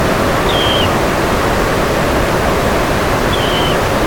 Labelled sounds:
Dunlin (Calidris alpina)
- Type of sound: nocturnal flight call
- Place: Recreational Centre (near Humberston), North East Lincolnshire, England, United Kingdom
- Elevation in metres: 0
- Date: 2023-10-25 02:30
- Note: recorded on nocmig 02.30 hrs 25.10.23